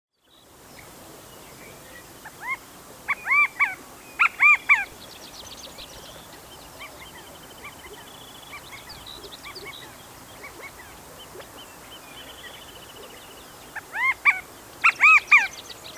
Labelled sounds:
California Quail (Callipepla californica)
- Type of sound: call
- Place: Proctor Valley Rd, San Diego County, California, United States
- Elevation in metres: 170
- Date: 2020-03-25 06:36